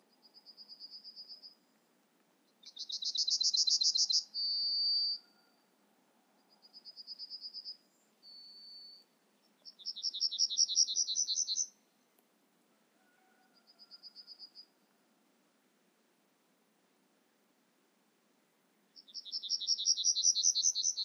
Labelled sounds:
Yellowhammer (Emberiza citrinella)
- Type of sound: song
- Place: Dahme-Spreewald (near Heidesee), Brandenburg, Germany
- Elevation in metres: 30
- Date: 2020-08-04 04:57